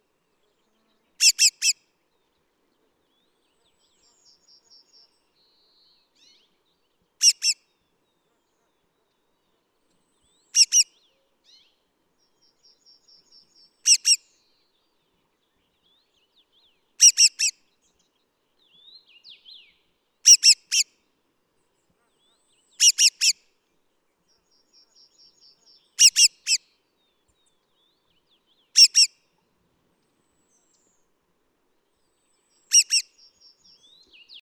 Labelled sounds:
Red-throated Thrush (Turdus ruficollis)
- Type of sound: call